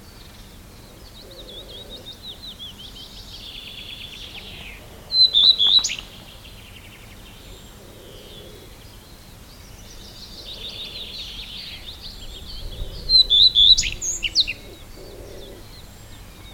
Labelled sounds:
Common Redstart (Phoenicurus phoenicurus)
- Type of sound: song